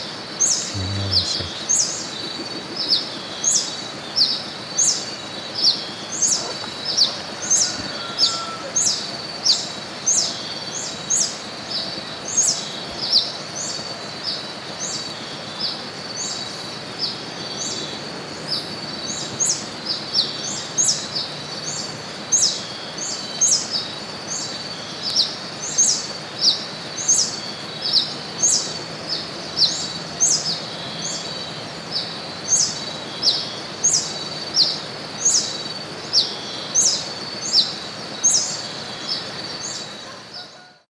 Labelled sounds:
Yellow-throated Bush Tanager (Chlorospingus flavigularis)
- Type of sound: dawn song